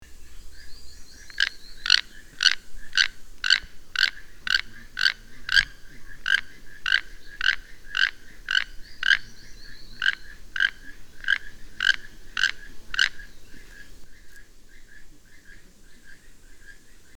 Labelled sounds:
Keel-billed Toucan (Ramphastos sulfuratus)
- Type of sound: song
- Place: Oaxaca, Mexico
- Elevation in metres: 160
- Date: 2013-07-18 13:30